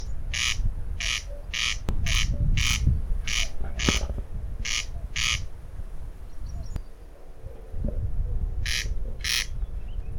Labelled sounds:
Corn Crake (Crex crex)
- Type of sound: song
- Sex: male
- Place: Gmina Osieczna (near Berdychowo), leszczyński, wielkopolskie, Poland
- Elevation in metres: 70
- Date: 2020-05-22 18:00